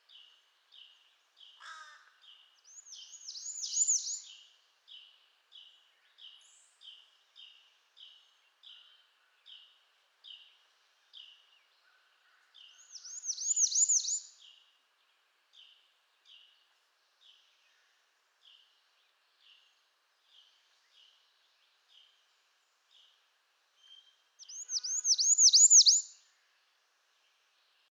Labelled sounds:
American Redstart (Setophaga ruticilla)
- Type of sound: song